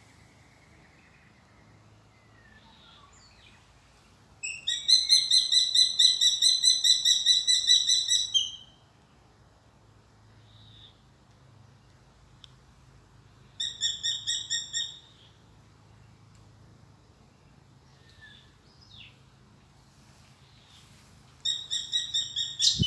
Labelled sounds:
Spangled Drongo (Dicrurus bracteatus)
- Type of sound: song